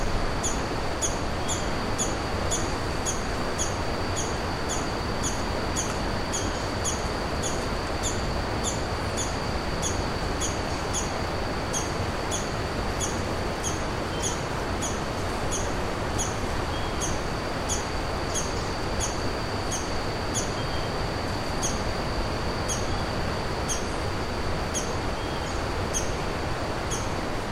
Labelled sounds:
White-bellied Mountaingem (Lampornis hemileucus)
- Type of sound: call, song
- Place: Tapanti National Park, Rio Grande de Orosi entrance, Costa Rica
- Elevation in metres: 1300
- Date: 2013-01-07 17:00